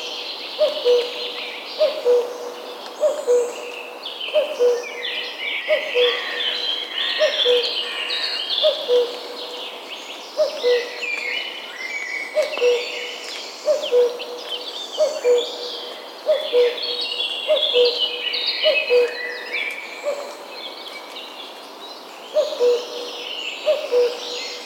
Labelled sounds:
Common Cuckoo (Cuculus canorus)
- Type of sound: song